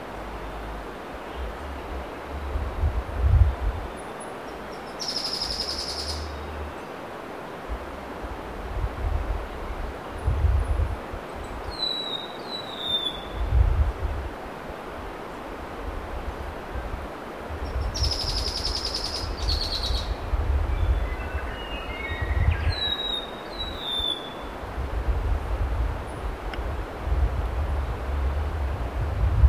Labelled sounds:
Yellowhead (Mohoua ochrocephala)